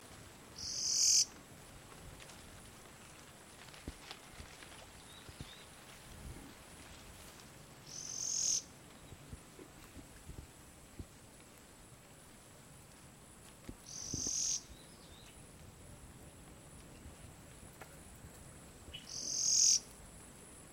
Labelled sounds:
Winding Cisticola (Cisticola marginatus)
- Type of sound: song
- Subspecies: amphilectus
- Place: Grand-Bassam, Sud-Comoé, Ivory Coast
- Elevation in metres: 0
- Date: 2017-01-11 09:45
- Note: Same bird as in XC350100